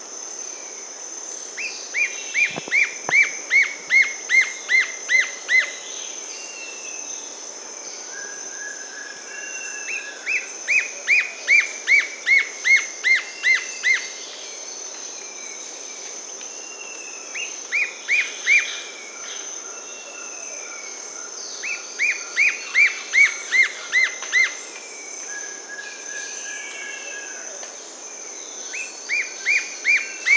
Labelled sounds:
White-flanked Antwren (Myrmotherula axillaris)
- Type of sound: song
- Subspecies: melaena
- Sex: male
- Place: Reserva Natural La Isla Escondida, Orito, Putumayo, Colombia
- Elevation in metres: 850
- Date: 2019-01-01 07:30